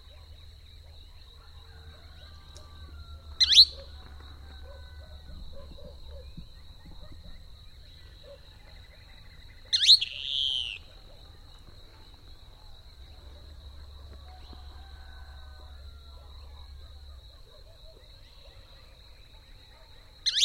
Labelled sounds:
Thick-billed Kingbird (Tyrannus crassirostris)
- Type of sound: song